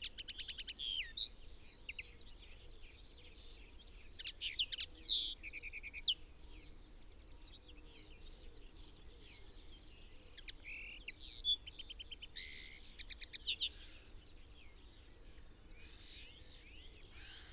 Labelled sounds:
Common Linnet (Linaria cannabina)
- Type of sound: song